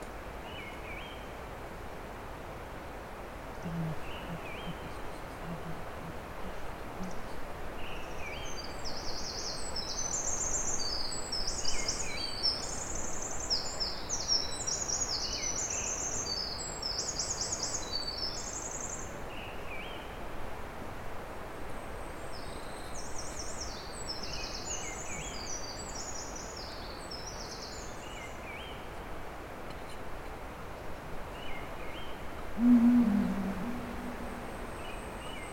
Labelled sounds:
Blakiston's Fish Owl (Bubo blakistoni)
- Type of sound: call